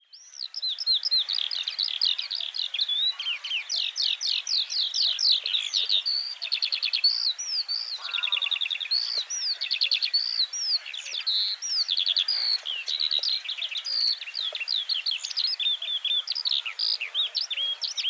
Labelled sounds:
Eurasian Skylark (Alauda arvensis)
- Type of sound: song
- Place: Werkendam, Werkendam, Noord-Brabant, Netherlands
- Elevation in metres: 0
- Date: 2017-05-13 11:30
- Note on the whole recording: camping aan water, graslanden en akkers, zangvlucht, adult, male